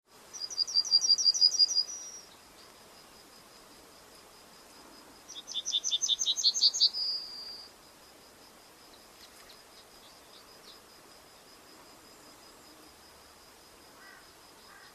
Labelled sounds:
Yellowhammer (Emberiza citrinella)
- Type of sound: song
- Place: Sendim, Montalegre, Vila Real, Portugal
- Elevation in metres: 1100
- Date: 2019-06-16 13:00